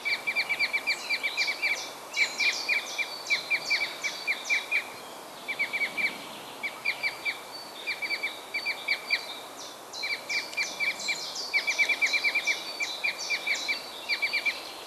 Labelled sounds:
Red Crossbill (Loxia curvirostra)
- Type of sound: call